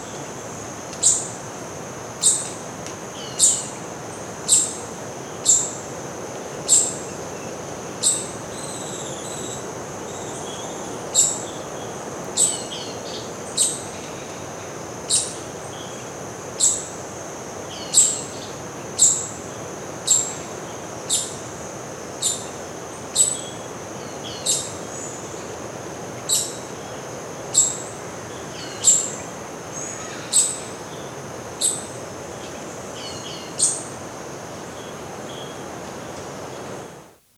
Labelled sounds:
Scaly-throated Foliage-gleaner (Anabacerthia variegaticeps)
- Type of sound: call